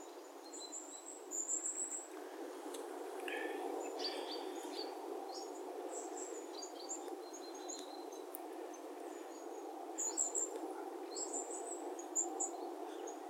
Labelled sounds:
Goldcrest (Regulus regulus)
- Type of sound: call
- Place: Bobingen / Schwettinger -in Bayern, Germany
- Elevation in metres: 516
- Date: 2018-09-26